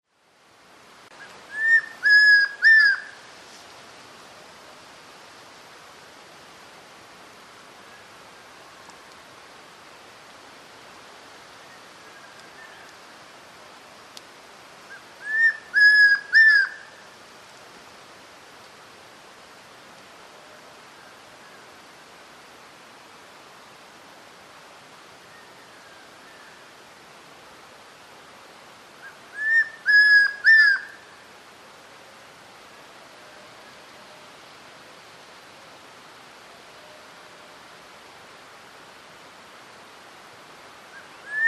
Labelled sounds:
Chestnut-crowned Antpitta (Grallaria ruficapilla)
- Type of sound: song
- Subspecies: connectens
- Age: adult
- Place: Hoya de Loja - Área Urbana, Ecuador
- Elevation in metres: 2300
- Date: 2015-11-08 08:00